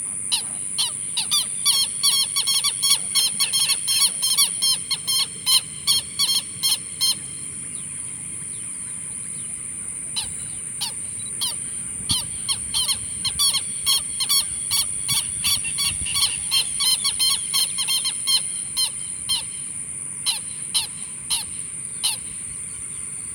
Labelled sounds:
Southern Lapwing (Vanellus chilensis)
- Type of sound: call
- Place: El Castaño, Mapastepec, Chiapas, Mexico
- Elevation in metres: 10
- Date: 2018-10-25 10:30
- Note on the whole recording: record with cel phone